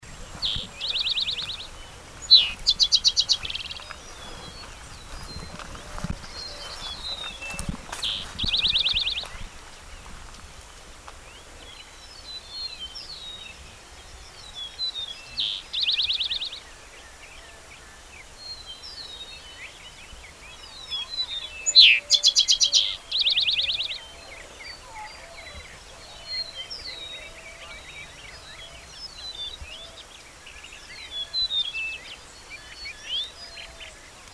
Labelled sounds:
Eastern Towhee (Pipilo erythrophthalmus)
- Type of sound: call, song
- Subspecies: alleni
- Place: Babcock-Webb Wildlife Management Area, Punta Gorda, Florida, United States
- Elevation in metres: 20
- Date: 2013-04-07 17:30